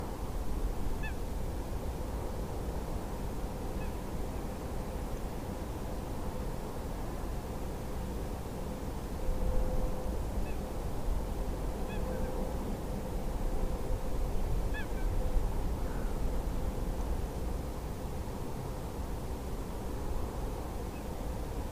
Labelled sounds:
Eurasian Coot (Fulica atra)
- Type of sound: call
- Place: Linden, Cuijk, Noord-Brabant, Netherlands
- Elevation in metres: 10
- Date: 2021-04-29 21:47